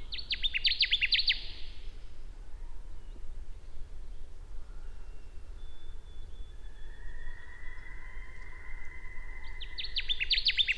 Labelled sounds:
Connecticut Warbler (Oporornis agilis)
- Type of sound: song